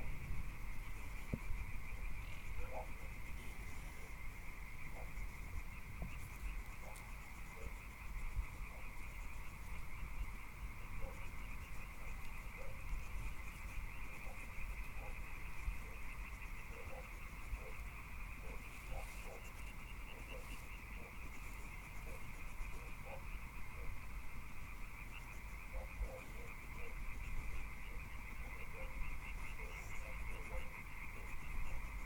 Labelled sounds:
Baillon's Crake (Zapornia pusilla)
- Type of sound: song